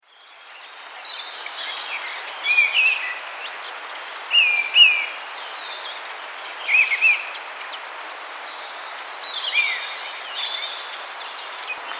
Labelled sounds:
Mistle Thrush (Turdus viscivorus)
- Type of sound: song
- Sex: male
- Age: adult
- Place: Sisalde, Ames, A Coruña, Galicia, Spain
- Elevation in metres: 30
- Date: 2021-03-08 08:00
- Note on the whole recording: HPF 800 Hz, Normalized -3dB